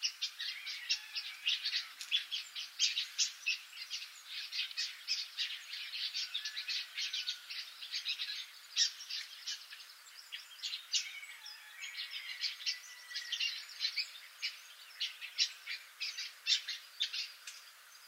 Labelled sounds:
Eurasian Reed Warbler (Acrocephalus scirpaceus)
- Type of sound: Subsong